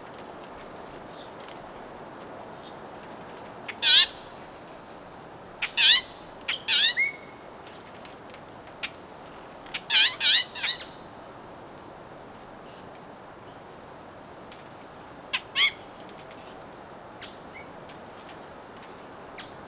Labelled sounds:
Austral Blackbird (Curaeus curaeus)
- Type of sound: call